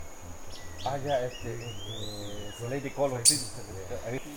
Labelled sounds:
Red-capped Manakin (Ceratopipra mentalis)
- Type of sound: song
- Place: Bosque del Rio Tigre Lodge, Osa Peninsula, Costa Rica
- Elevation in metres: 80
- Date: 2020-03-05 07:00